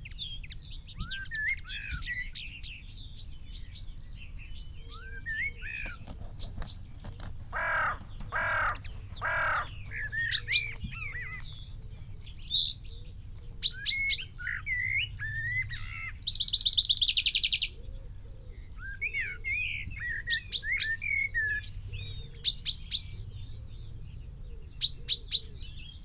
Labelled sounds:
Carrion Crow (Corvus corone)